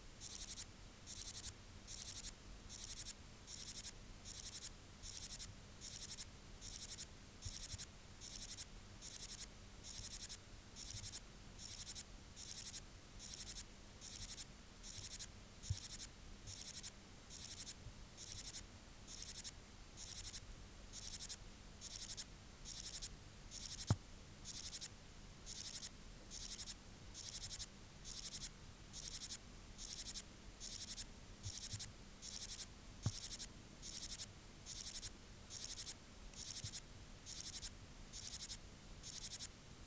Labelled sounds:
Grey Bush-Cricket (Platycleis albopunctata)
- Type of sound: calling song
- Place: Duin en Kruidberg, Netherlands
- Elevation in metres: 10
- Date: 1993-09-02